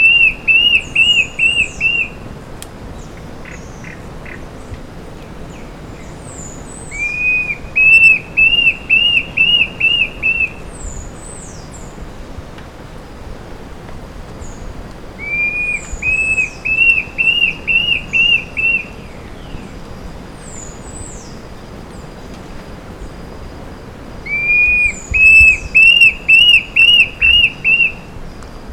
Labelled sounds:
Tufted Antshrike (Mackenziaena severa)
- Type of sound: song